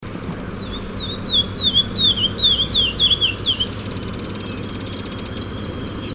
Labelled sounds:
Olive-crowned Yellowthroat (Geothlypis semiflava)
- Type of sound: song
- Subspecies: semiflava
- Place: El Oro: Reserva Buenaventura 9 km WNW Piñas, Ecuador
- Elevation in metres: 900
- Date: 1991-04-17